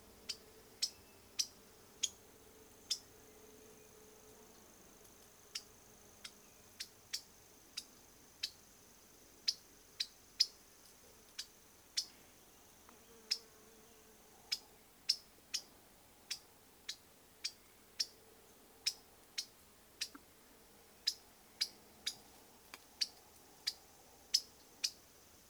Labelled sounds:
River Warbler (Locustella fluviatilis)
- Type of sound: alarm call